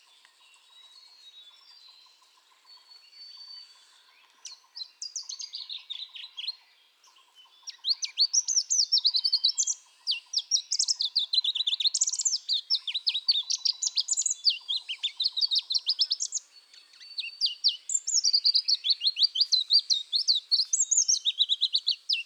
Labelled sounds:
Pallas's Leaf Warbler (Phylloscopus proregulus)
- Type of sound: subsong